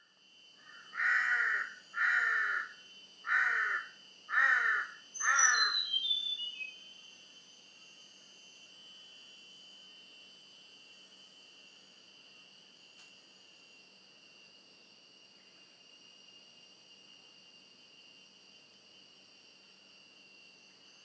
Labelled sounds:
Large-billed Crow (Corvus macrorhynchos)
- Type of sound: call
- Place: Nakai Nam Theun reservoir, Khammouane, Laos
- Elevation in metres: 550
- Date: 2021-07-13 09:00
- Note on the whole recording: Possibly ad. and juv